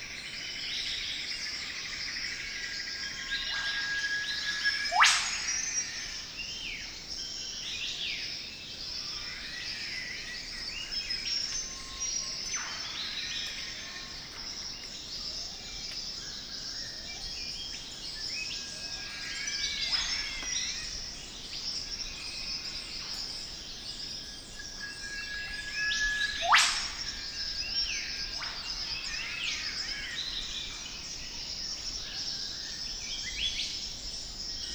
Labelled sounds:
Eastern Whipbird (Psophodes olivaceus)
- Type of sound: song